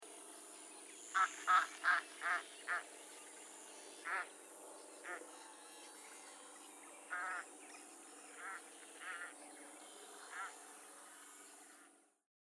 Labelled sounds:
American White Ibis (Eudocimus albus)
- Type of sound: flight call
- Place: Viera Wetlands, Florida, United States
- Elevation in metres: 10
- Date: 2013-06-27 07:35
- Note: lone bird called in flight over marsh